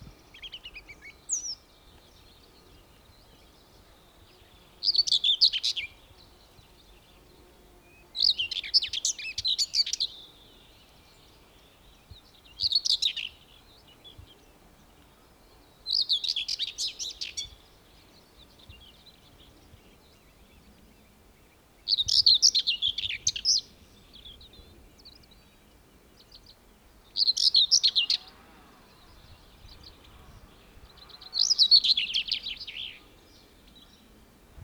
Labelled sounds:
Common Whitethroat (Curruca communis)
- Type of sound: song
- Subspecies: communis
- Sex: male
- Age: adult
- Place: Lynn Point, Kings Lynn, Norfolk, United Kingdom
- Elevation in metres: 0
- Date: 2022-05-02 09:30